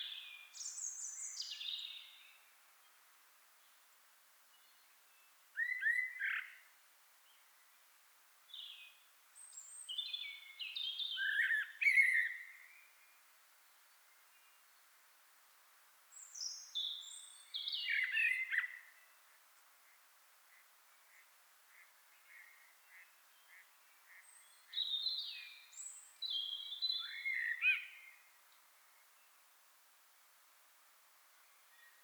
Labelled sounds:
Common Blackbird (Turdus merula)
- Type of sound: dawn song